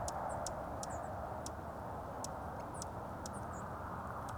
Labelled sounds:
LeConte's Sparrow (Ammospiza leconteii)
- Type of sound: call, flight call
- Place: 10 (near Robeline), Natchitoches Parish, Louisiana, United States
- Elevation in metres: 30
- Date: 2014-12-21 07:34
- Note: Fol XC217439 Only chip in this cut is LESP (possibly different individual), rest/ flight calls mixed with SASP